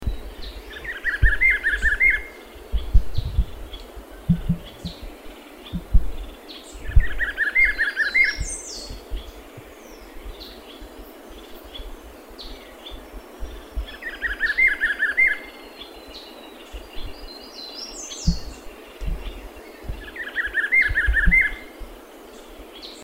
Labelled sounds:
Rufous-browed Peppershrike (Cyclarhis gujanensis)
- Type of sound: song
- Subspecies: ochrocephala
- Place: Monte Alegre, Telêmaco Borba, Paraná, Brazil
- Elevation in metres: 850
- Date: 2011-10-18 06:00
- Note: FNJV 29436 - Casa da Floresta